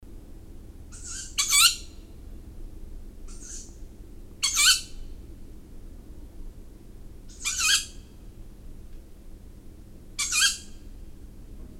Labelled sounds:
Tawny Owl (Strix aluco)
- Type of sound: begging call
- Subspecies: sylvatica
- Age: juvenile
- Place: Ryedale District (near Helperthorpe), North Yorkshire, England, United Kingdom
- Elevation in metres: 80
- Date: 2012-08-03 23:30
- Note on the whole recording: Two tawny owl fledglings ... parabolic recording ... after 00:30 an adult must arrive as they get more vocal